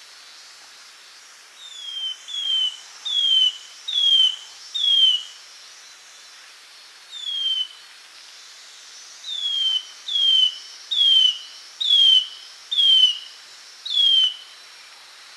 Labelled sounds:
Alagoas Antwren (Myrmotherula snowi)